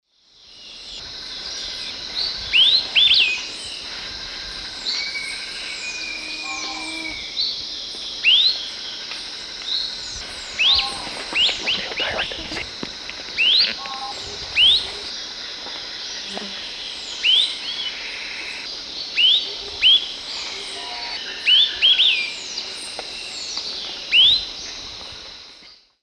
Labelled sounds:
Long-tailed Tyrant (Colonia colonus)
- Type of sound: call, song
- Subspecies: fuscicapillus
- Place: Napo: Río Hollín 17 road km NE Archidona, Ecuador
- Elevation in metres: 750